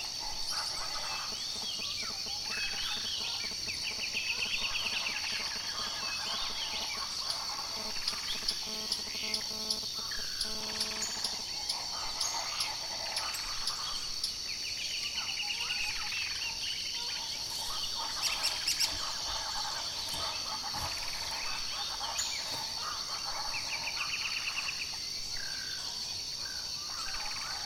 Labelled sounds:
Dusky Antbird (Cercomacroides tyrannina)
- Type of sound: song